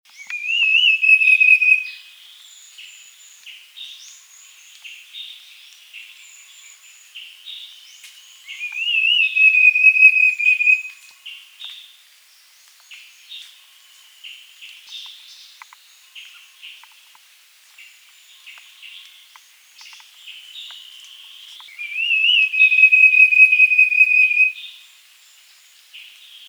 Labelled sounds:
Forest Rock Thrush (Monticola sharpei)
- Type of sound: song
- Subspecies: sharpei
- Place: Anjozorobe, Mananara Lodge, Madagascar
- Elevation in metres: 1300
- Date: 2012-11-17